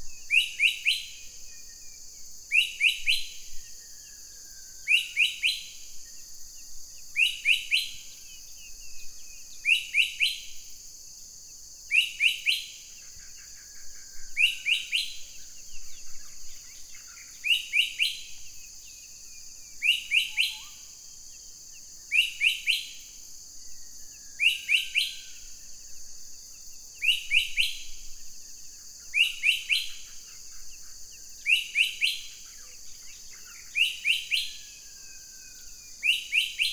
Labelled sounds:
Dusky Long-tailed Cuckoo (Cercococcyx mechowi)
- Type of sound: song